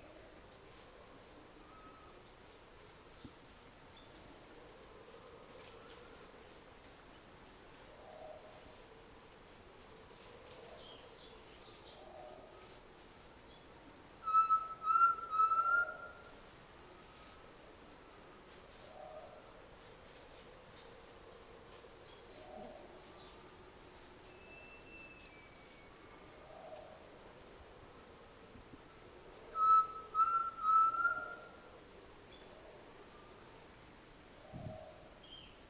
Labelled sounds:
Undulated Tinamou (Crypturellus undulatus)
- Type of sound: song